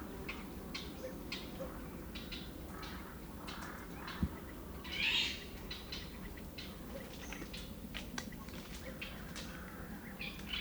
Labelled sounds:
Eurasian Golden Oriole (Oriolus oriolus)